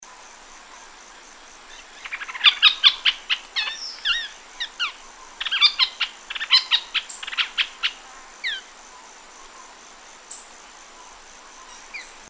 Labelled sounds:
Suiriri Flycatcher (Suiriri suiriri)
- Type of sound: chamado
- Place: Área 1 - Consultoria Terracal, Guadalupe-PI, Piauí, Brazil
- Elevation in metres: 200
- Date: 2015-03-12 08:25
- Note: remarks:Mobbing (Glaucidium) - Foto do indivíduo da gravação; habitat:Cerrado/Caatinga; recorder:Sony PCM-M10; microphone:Sennheiser ME-066; volume setting:5.; weather:Ensolarado